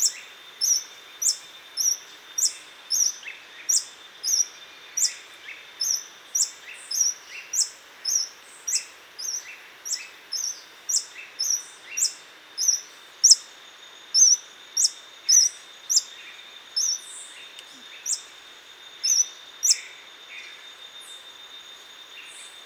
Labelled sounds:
Scale-throated Hermit (Phaethornis eurynome)
- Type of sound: song